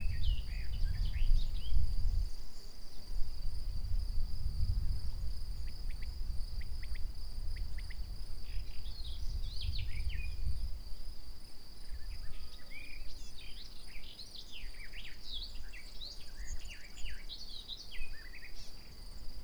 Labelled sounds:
Garden Warbler (Sylvia borin)
- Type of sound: song
- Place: Cotelo, Portugal
- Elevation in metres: 1000
- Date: 2022-06-16 07:18